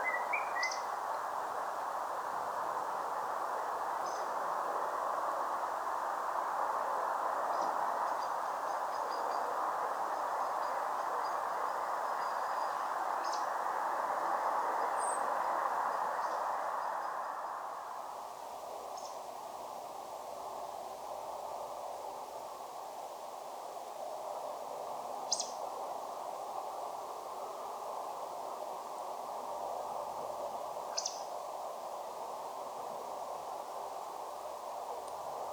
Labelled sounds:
Eurasian Woodcock (Scolopax rusticola)